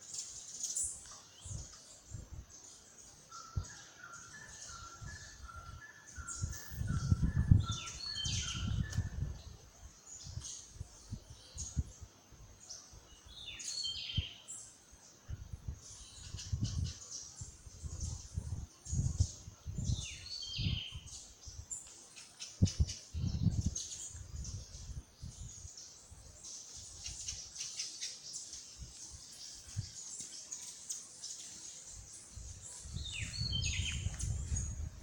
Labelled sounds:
Tawny-crested Tanager (Tachyphonus delatrii)
- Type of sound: song